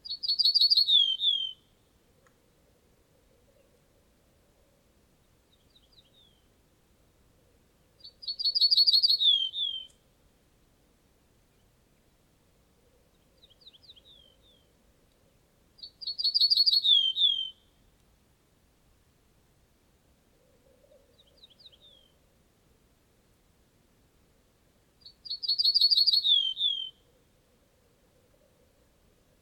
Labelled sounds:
Ortolan Bunting (Emberiza hortulana)
- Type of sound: song